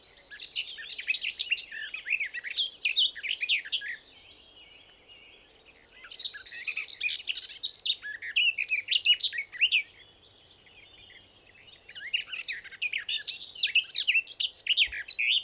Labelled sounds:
Garden Warbler (Sylvia borin)
- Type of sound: song